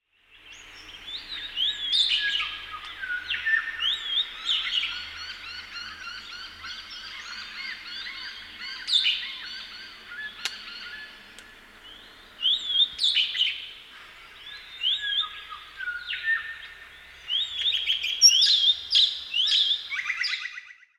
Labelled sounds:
Red-rumped Parrot (Psephotus haematonotus)
- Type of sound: song
- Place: Warrumbungle National Park, New South Wales, Australia
- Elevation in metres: 460
- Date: 2015-03-31 17:00